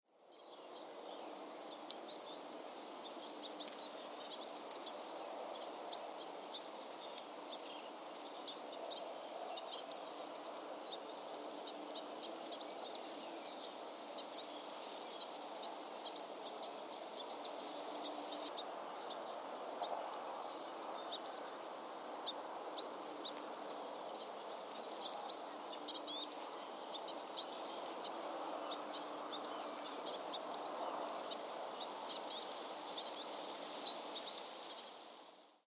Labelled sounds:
Coal Tit (Periparus ater)
- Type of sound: song
- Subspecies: vieirae
- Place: Veiga da Cruz, Brañas de Laíño, Dodro, A Coruña, Galicia, Spain
- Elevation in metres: 0
- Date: 2022-05-12 13:00
- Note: Contact call of a group (probably juveniles)